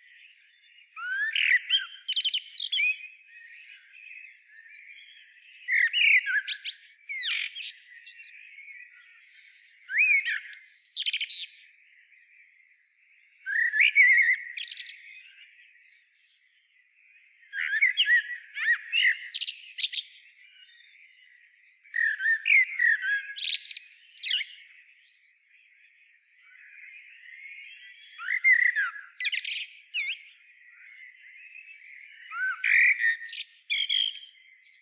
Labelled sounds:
Common Blackbird (Turdus merula)
- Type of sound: song